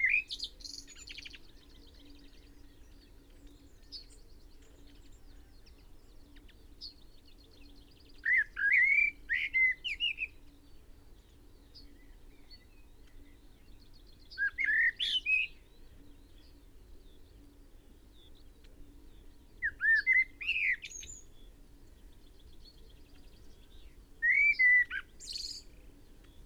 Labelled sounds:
Common Blackbird (Turdus merula)
- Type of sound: song